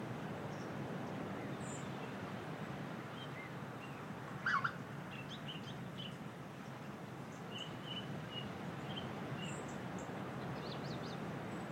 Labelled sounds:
Greater White-fronted Goose (Anser albifrons)
- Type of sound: flight call
- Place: Ballymoney, Wexford, County Wexford, Ireland
- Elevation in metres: 40
- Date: 2022-11-29 08:30
- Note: Two individuals migrating south